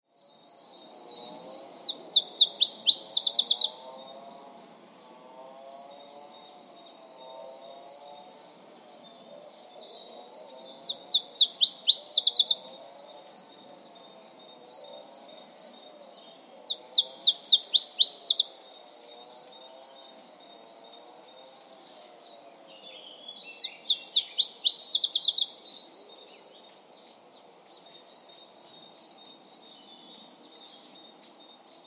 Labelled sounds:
Iberian Chiffchaff (Phylloscopus ibericus)
- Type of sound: song
- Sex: male
- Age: adult
- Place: Pedralba, Portor, A Baña, A Coruña, Galicia, Spain
- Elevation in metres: 260
- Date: 2022-03-26 11:00